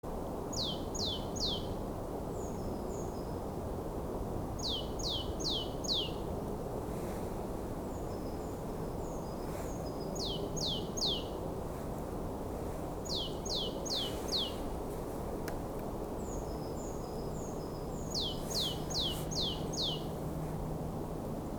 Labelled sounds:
Great Tit (Parus major)
- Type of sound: call, imitation
- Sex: male
- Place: Cheboksary, gorod Cheboksary, Республика Чувашская - Чувашия, Russian Federation
- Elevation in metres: 190
- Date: 2015-03-27 10:00